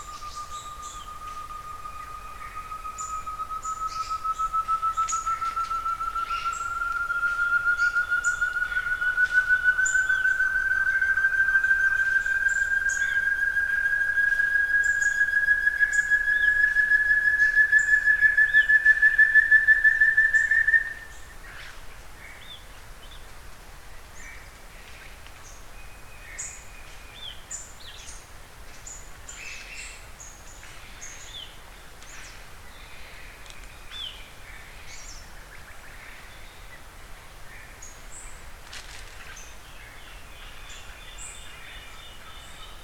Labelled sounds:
Cryptic Antthrush (Chamaeza meruloides)
- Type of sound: song